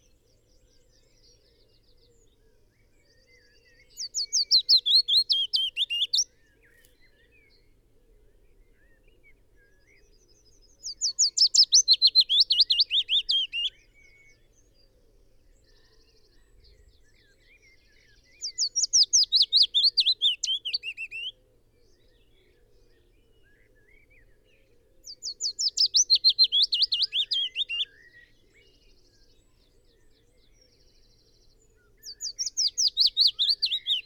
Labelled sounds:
Willow Warbler (Phylloscopus trochilus)
- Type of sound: song